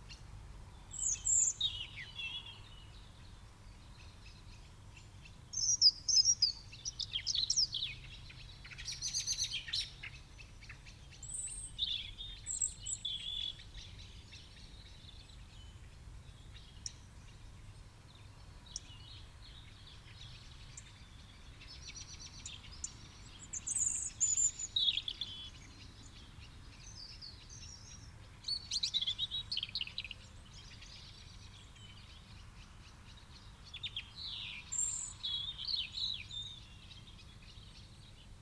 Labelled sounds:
European Robin (Erithacus rubecula)